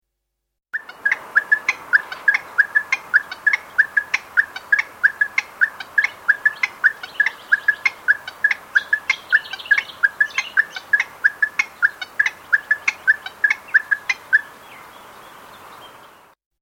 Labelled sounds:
Western Wattlebird (Anthochaera lunulata)
- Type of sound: song
- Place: Kings Park, Perth, WA, Australia
- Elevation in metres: 53
- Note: continuous calling from perched bird